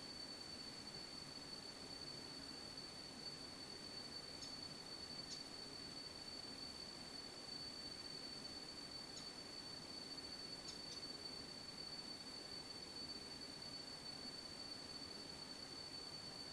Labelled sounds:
Tablas Fantail (Rhipidura sauli)
- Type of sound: masl call